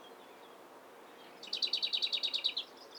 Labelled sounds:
Lesser Whitethroat (Curruca curruca)
- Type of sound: song
- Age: adult
- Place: Fermanville, Manche, Normandie, France
- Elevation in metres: 50
- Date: 2020-05-18 16:00